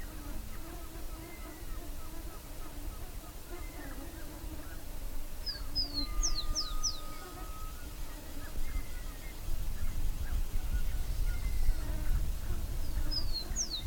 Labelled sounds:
Rufous-collared Sparrow (Zonotrichia capensis)